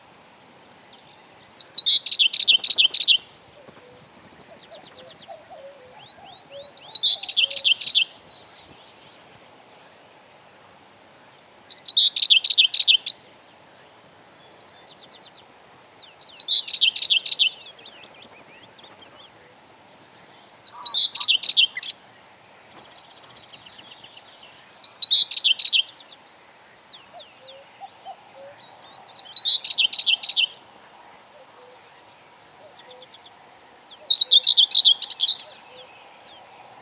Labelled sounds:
Common Whitethroat (Curruca communis)
- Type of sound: song
- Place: Arrondissement Antwerpen (near Kalmthout), Antwerp, Flanders, Belgium
- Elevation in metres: 20
- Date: 2021-06-08 10:00